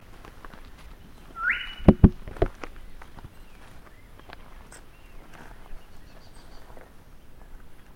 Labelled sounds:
Pale-browed Tinamou (Crypturellus transfasciatus)
- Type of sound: call
- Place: Via Achima/Los Corrales, near Reserva Jorupe (lower part), Macara, Loja, Ecuador
- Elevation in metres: 650
- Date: 2020-02-07 15:43